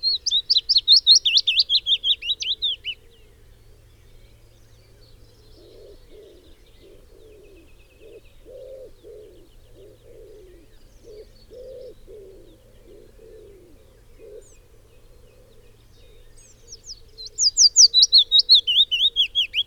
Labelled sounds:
Willow Warbler (Phylloscopus trochilus)